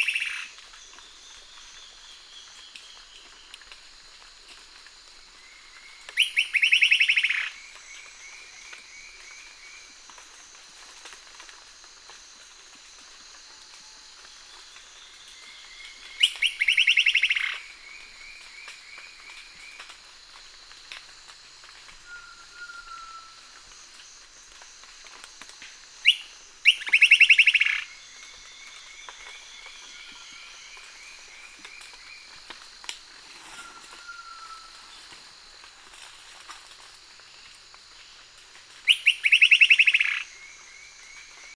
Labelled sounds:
Brown-rumped Foliage-gleaner (Automolus melanopezus)
- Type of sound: song